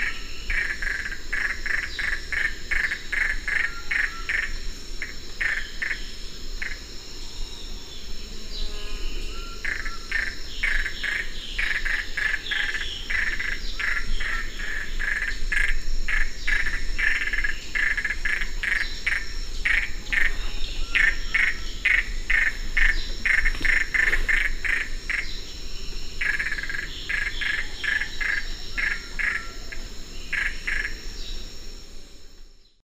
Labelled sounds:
Gilded Barbet (Capito auratus)
- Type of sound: call